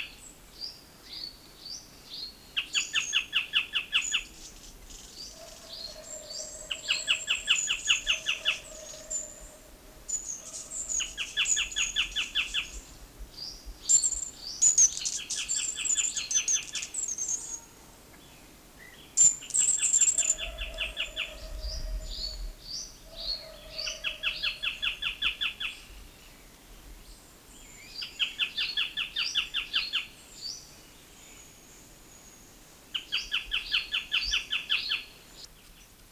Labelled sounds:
Ochre-flanked Tapaculo (Eugralla paradoxa)
- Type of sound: song